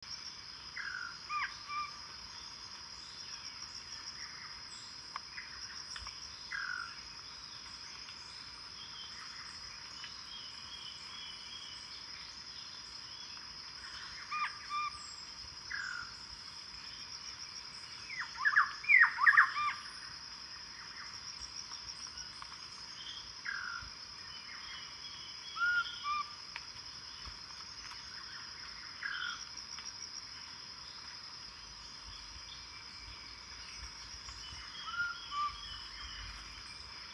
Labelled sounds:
Large-headed Flatbill (Ramphotrigon megacephalum)
- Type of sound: song
- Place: Açailândia, Açailândia, Maranhão, Brazil
- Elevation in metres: 240
- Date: 2019-02-18 06:30
- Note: FCF 2582